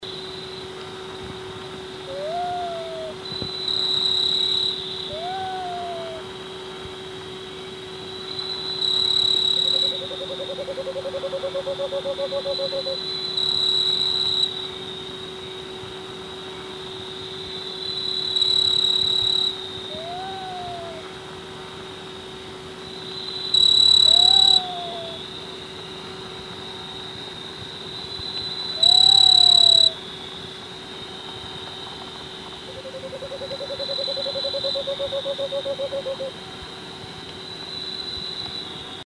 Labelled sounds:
Cinnamon Screech Owl (Megascops petersoni)
- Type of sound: call, song
- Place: Zamora-Chinchipe: Chinapinza at 1700 m, Ecuador
- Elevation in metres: 1700
- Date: 1990-09-17